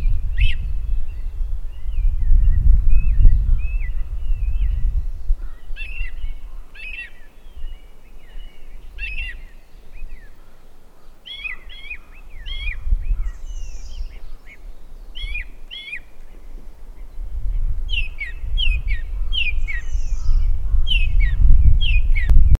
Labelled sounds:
White-collared Blackbird (Turdus albocinctus)
- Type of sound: call